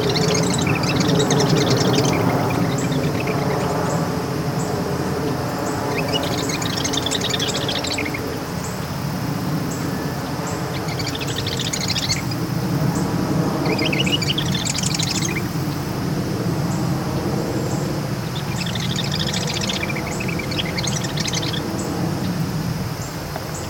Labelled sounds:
Marsh Wren (Cistothorus palustris)
- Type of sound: song